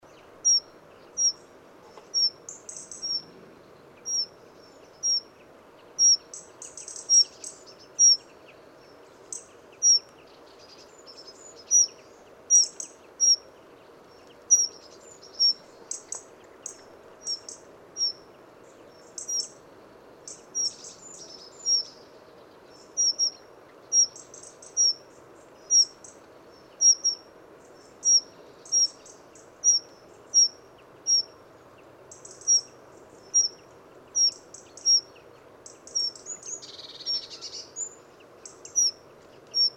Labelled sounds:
Dunnock (Prunella modularis)
- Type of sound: call
- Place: L'Anoia (near Els Hostalets de Pierola), Barcelona, Cataluña, Spain
- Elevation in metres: 190
- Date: 2018-12-15 09:30